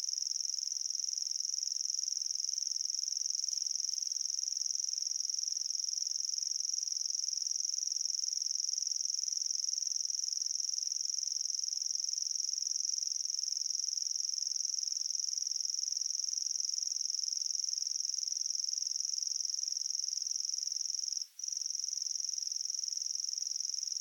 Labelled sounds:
Common Grasshopper Warbler (Locustella naevia)
- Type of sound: song